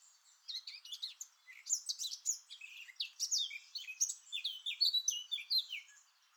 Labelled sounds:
Eurasian Blackcap (Sylvia atricapilla)
- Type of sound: song
- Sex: male
- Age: adult
- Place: Heidelberg, Karlsruhe, Baden-Württemberg, Germany
- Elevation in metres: 180
- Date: 2022-03-28 09:29